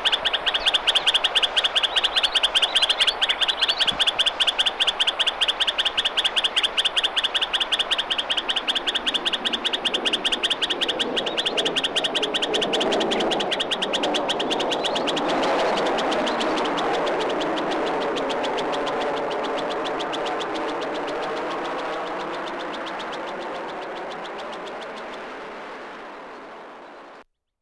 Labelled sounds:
Merida Tapaculo (Scytalopus meridanus)